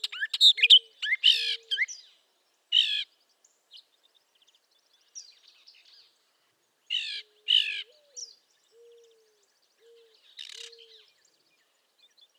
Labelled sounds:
Northern Mockingbird (Mimus polyglottos)